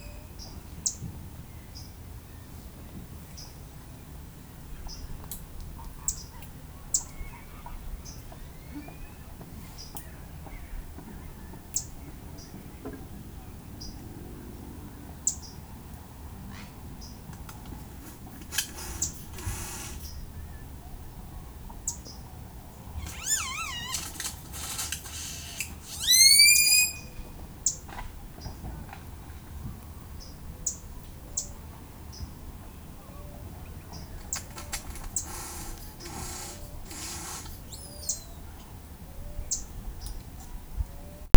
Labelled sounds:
Great-tailed Grackle (Quiscalus mexicanus)